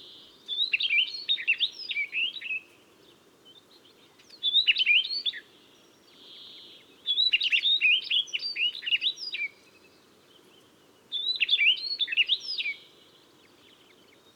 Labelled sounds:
Rustic Bunting (Emberiza rustica)
- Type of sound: song